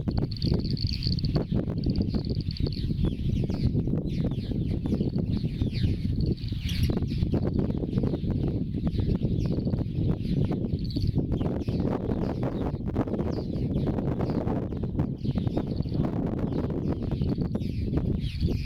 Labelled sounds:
South African Cliff Swallow (Petrochelidon spilodera)
- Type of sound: call